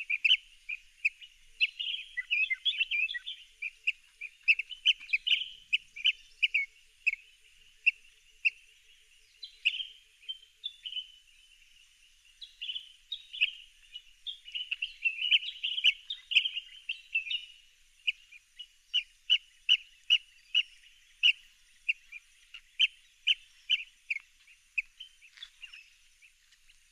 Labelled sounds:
Rosy Bee-eater (Merops malimbicus)